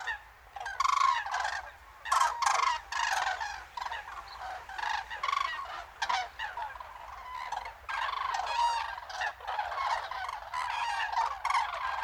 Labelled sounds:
Common Crane (Grus grus)
- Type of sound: flight call